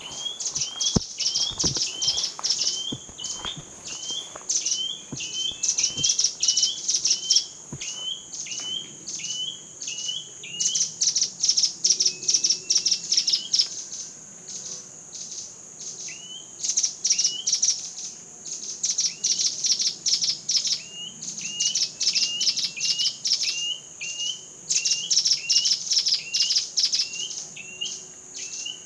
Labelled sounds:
Black-faced Rufous Warbler (Bathmocercus rufus)
- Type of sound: call
- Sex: female, male
- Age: adult
- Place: Kakamega Forest Reserve, Kenya
- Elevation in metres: 1600
- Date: 2023-06-05 07:00